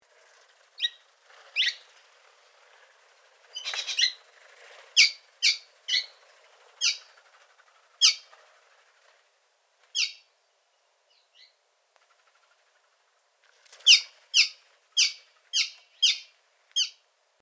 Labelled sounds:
Cave Swallow (Petrochelidon fulva)
- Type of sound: call
- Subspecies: pallida
- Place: Culberson County, Texas, United States
- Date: 2009-05-14 20:00